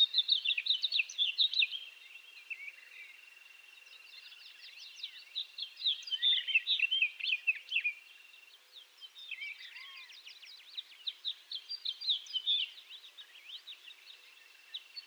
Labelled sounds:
House Finch (Haemorhous mexicanus)